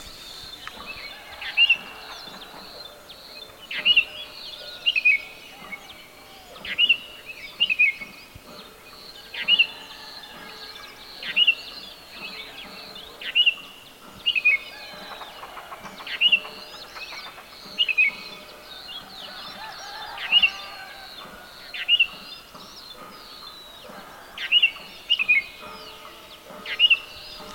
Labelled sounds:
Brown-breasted Bulbul (Pycnonotus xanthorrhous)
- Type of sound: song
- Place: Ban Luang Resort, Doi Ang Khang, Chang Wat Chiang Mai, Thailand
- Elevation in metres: 1500
- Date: 2014-03-02 06:15
- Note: A few birds in fields on slopes above Ban Luang resort at 1700m. Still dark and 5oC